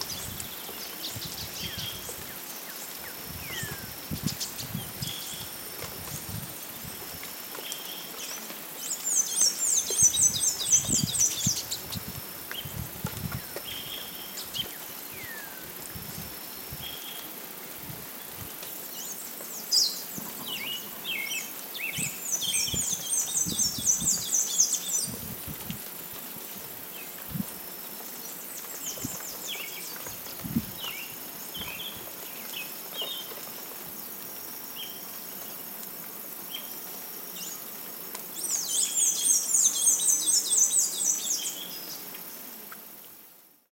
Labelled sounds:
Blue-grey Tanager (Thraupis episcopus)
- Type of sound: song